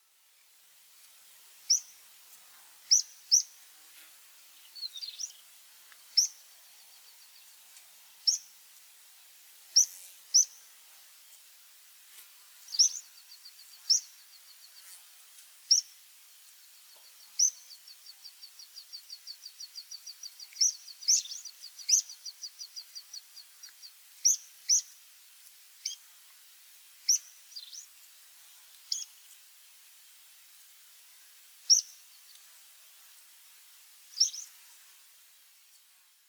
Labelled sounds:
Water Pipit (Anthus spinoletta)
- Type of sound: call, song
- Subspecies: spinoletta
- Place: Thoiry, Ain, France
- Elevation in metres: 1600
- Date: 2014-06-12 10:00
- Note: Adult with 2-3 recently fledged young, not sure whether call heard is of the juveniles or adult. One bird singing in the background